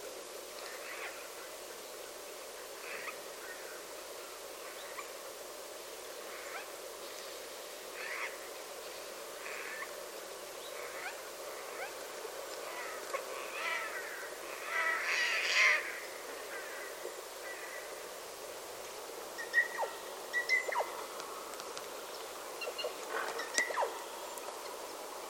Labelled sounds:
Eurasian Jay (Garrulus glandarius)
- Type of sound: song
- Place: Straumsbukta SNI, Norway
- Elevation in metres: 10
- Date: 2014-04-07 04:30
- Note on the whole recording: BT-EM172 mic (Stereo setup) PIP Plug-in Power mounted in parabola. Recorded all night with Zoom H4n